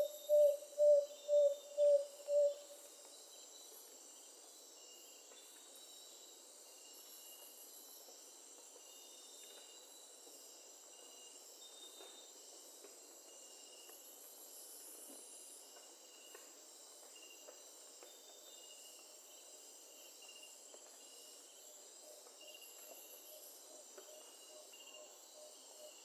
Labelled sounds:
Tawny-bellied Screech Owl (Megascops watsonii)
- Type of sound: song